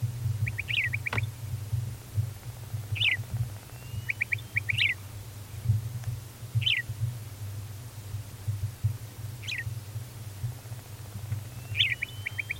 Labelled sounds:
Eastern Clapper Lark (Mirafra fasciolata)
- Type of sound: call
- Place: Cradock, Stormberg District, Eastern Cape, South Africa
- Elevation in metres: 1200
- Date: 2014-08-24 10:00
- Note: The bird was seen sitting on top of a small bush and calling